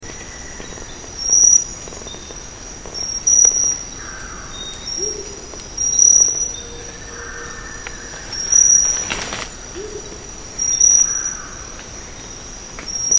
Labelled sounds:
Ocellated Poorwill (Nyctiphrynus ocellatus)
- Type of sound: song
- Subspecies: ocellatus
- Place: Paragominas, PA, Brazil, Bacia 549
- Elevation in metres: 549
- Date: 2011-05-23 05:47